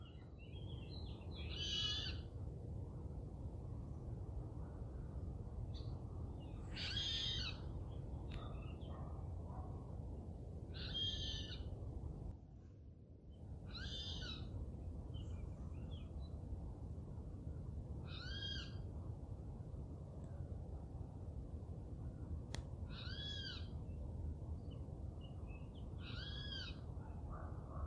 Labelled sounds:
Water Rail (Rallus aquaticus)
- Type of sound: call
- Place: Cacia, Aveiro, Aveiro, Portugal
- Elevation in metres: 0
- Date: 2019-04-29 09:00